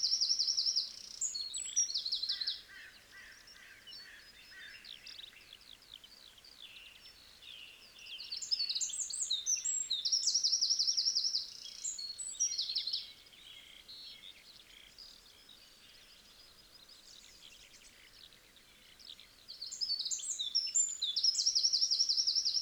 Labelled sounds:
Eurasian Wren (Troglodytes troglodytes)
- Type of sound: song